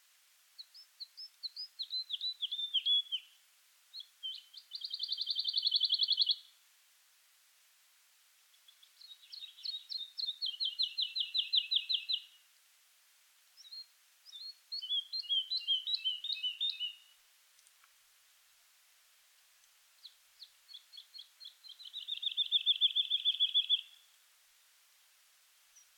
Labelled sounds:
Woodlark (Lullula arborea)
- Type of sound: song